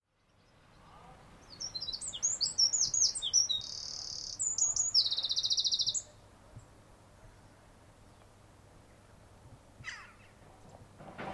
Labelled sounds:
Eurasian Wren (Troglodytes troglodytes)
- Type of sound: song
- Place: Carrigart, Ireland
- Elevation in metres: 0
- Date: 2020-07-08 08:30